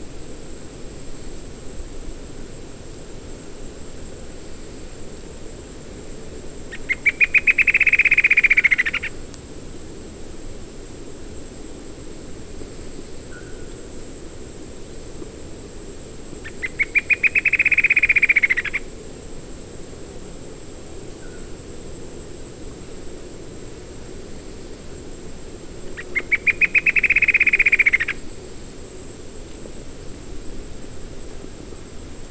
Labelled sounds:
Bahia Antwren (Herpsilochmus pileatus)
- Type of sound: song